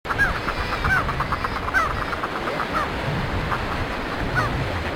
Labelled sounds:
Black-legged Kittiwake (Rissa tridactyla)
- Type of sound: call
- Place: Moyle, Northern Ireland, United Kingdom
- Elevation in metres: 0
- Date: 2019-05-27 15:00
- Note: A bird calling from a sea cliff next to a Northern Fulmar's nest. It sounds like a Black-legged Kittiwake to me